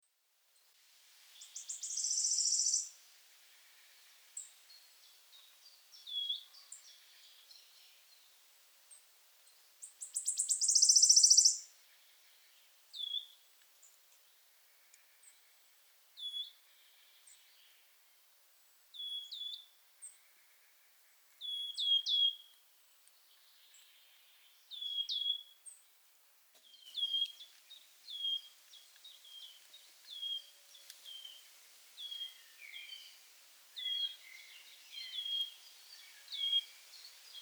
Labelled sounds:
Wood Warbler (Phylloscopus sibilatrix)
- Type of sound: call, song
- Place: Rotlia Stange, County of Hedmark, Norway
- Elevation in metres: 150
- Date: 2014-05-20 13:00